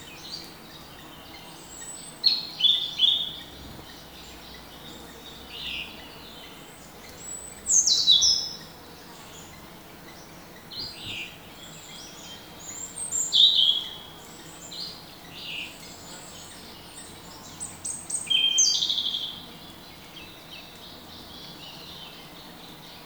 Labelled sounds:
European Robin (Erithacus rubecula)
- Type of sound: song